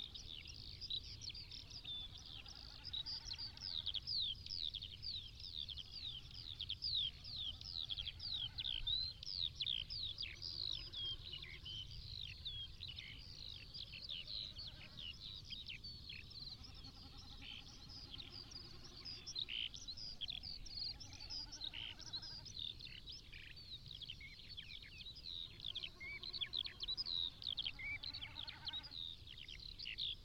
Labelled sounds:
Common Snipe (Gallinago gallinago)